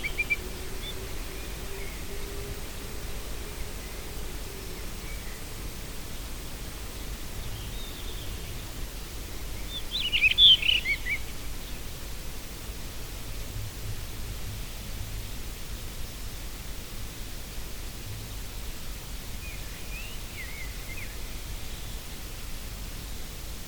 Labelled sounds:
Blue Rock Thrush (Monticola solitarius)
- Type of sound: song